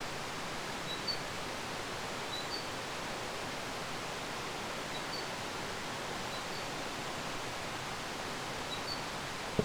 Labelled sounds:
Common Chaffinch (Fringilla coelebs)
- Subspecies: moreletti
- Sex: male
- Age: adult
- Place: Cascata Cai-Água, Vila do Porto, Azores, Portugal
- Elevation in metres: 220
- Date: 2023-05-01 10:27